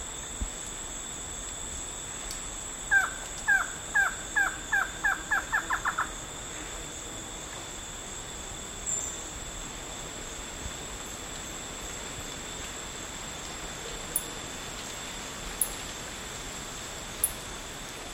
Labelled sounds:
Northern Slaty Antshrike (Thamnophilus punctatus)
- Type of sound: song